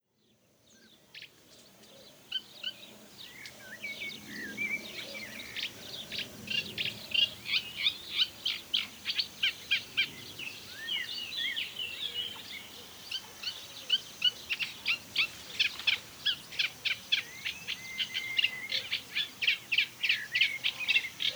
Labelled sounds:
Eurasian Reed Warbler (Acrocephalus scirpaceus)
- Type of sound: song
- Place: Torano, TE, Italy
- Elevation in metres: 190
- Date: 2018-05-18 17:00